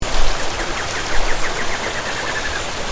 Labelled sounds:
Bar-crested Antshrike (Thamnophilus multistriatus)
- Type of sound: song
- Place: Sabanalarga, Antioquia, Colombia
- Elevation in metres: 750
- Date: 2017-06-18 16:30
- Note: Same individual as XC405885